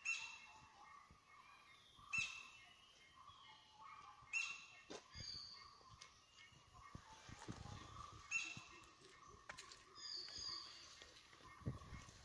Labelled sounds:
White-bellied Woodpecker (Dryocopus javensis)
- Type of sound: call